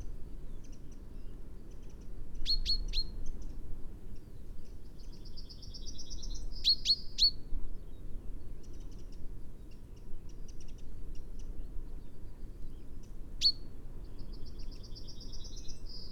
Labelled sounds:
Common Chaffinch (Fringilla coelebs)